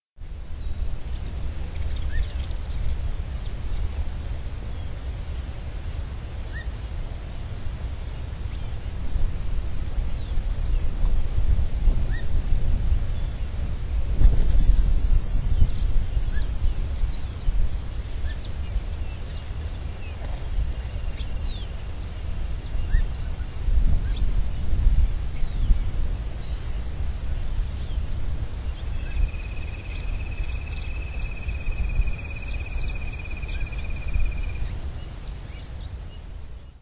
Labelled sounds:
Black-crowned Monjita (Neoxolmis coronatus)
- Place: El Hervidero -Departamento de Paysandú, Uruguay
- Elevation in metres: 30
- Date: 2020-08-01 10:30